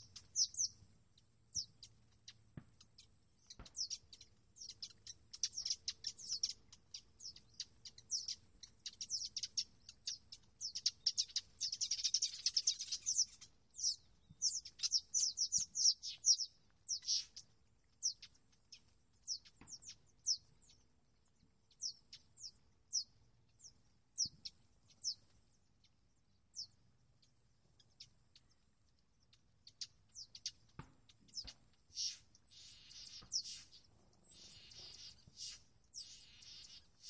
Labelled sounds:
Black-headed Weaver (Ploceus melanocephalus)